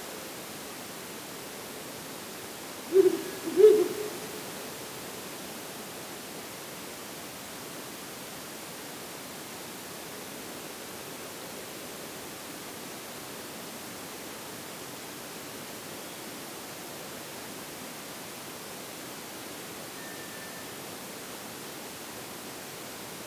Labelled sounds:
Ural Owl (Strix uralensis)
- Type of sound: duet